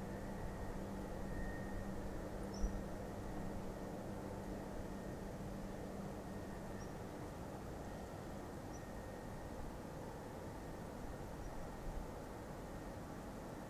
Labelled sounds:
Black Redstart (Phoenicurus ochruros)
- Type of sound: nocturnal flight call